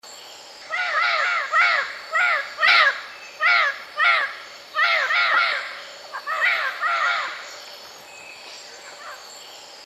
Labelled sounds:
Festive Amazon (Amazona festiva)
- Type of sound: flight call
- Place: Igarapé do Limão, Ilha do Curuá, Arquipélago do Bailique, Macapá, Amapá, Brazil
- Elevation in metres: 30
- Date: 1996-11-14 6:20
- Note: DCB 121-15A